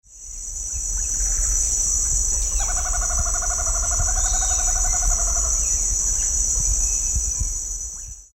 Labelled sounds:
Slaty-tailed Trogon (Trogon massena)
- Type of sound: call
- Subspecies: australis
- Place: Esmeraldas: La Pampa near Cayapas-Mataje Ecological Reserve, Ecuador
- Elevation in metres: 5
- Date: 1999-12-16